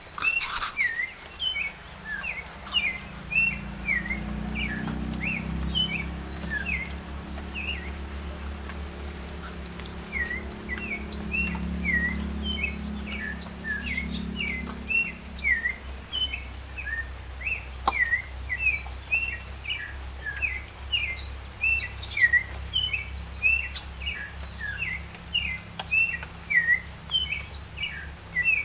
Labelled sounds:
Clay-colored Thrush (Turdus grayi)
- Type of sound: song
- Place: Bosque Del Tolomuco, Costa Rica
- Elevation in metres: 1800
- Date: 2019-03-03 13:30